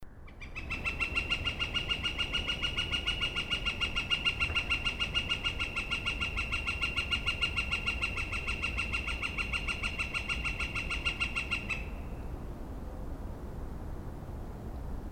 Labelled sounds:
Northern Flicker (Colaptes auratus)
- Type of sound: song
- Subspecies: cafer
- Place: Missoula, Missoula County, Montana, United States
- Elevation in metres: 950
- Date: 2016-03-04 12:25